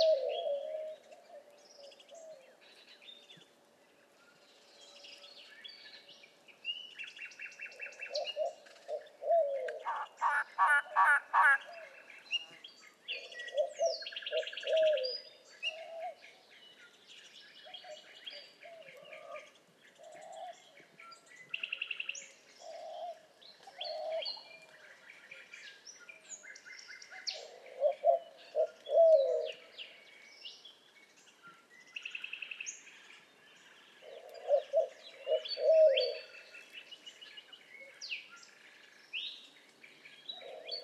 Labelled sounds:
Elegant Trogon (Trogon elegans)
- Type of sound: song